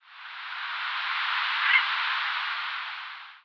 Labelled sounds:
Grey Heron (Ardea cinerea)
- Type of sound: flight call
- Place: Tychy Hetmańska (near Tychy), Tychy, śląskie, Poland
- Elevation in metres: 260
- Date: 2019-07-11 04:03